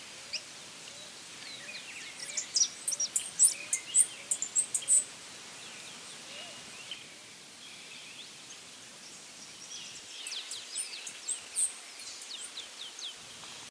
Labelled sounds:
Moss-backed Sparrow (Arremon dorbignii)
- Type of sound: song